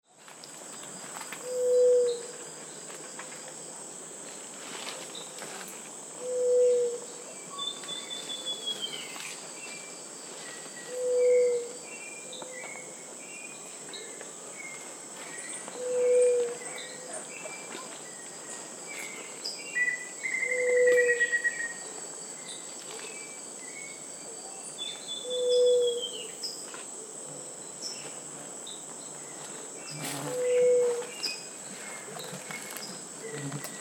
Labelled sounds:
Grey-fronted Dove (Leptotila rufaxilla)
- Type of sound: song
- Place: Pantiacolla Lodge, Madre de Dios, Peru
- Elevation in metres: 420
- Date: 2019-09-28 16:05